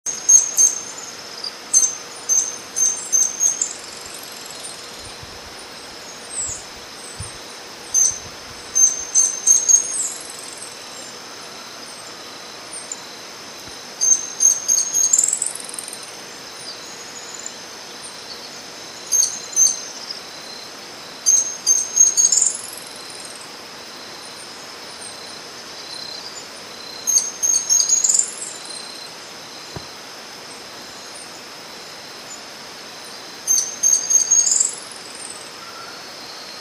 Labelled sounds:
Striolated Tit-Spinetail (Leptasthenura striolata)
- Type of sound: song
- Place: São Francisco de Paula, FLONA, Rio Grande do Sul, Brazil
- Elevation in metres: 900
- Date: 2018-03-05 07:53